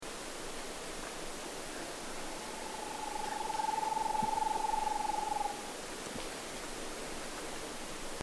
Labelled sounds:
Bearded Screech Owl (Megascops barbarus)
- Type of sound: song
- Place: west of San Cristóbal de las Casas, Chiapas, Mexico
- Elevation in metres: 2600
- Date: 2015-03-18 18:49
- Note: Same bird as XC259237, in dense low-stature forest